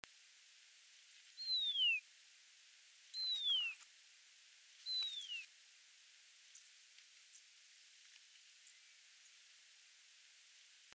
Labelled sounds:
Horsfield's Bronze Cuckoo (Chrysococcyx basalis)
- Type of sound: call
- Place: Lyndhurst, South Australia, Australia
- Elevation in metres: 130
- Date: 2015-10-26 08:16